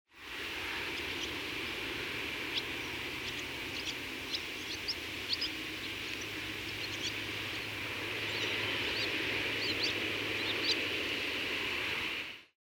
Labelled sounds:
Barn Swallow (Hirundo rustica)
- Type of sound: flight call
- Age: juvenile
- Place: De Haan, West-Vlaanderen, Vlaanderen, Belgium
- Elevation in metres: 20
- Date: 2020-09-07 08:00
- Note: Calls of a group on migration